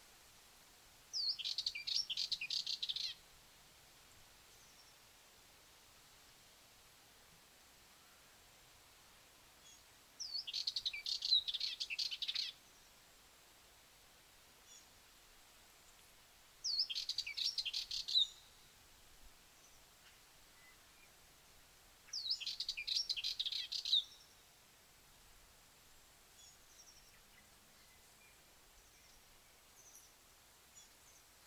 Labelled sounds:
Sardinian Warbler (Curruca melanocephala)
- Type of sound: song